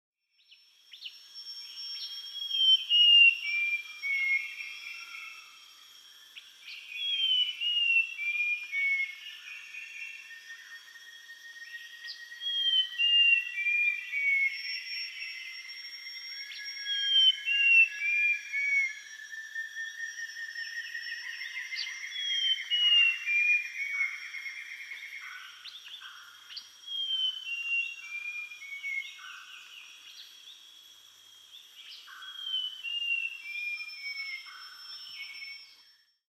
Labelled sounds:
Moustached Babbler (Malacopteron magnirostre)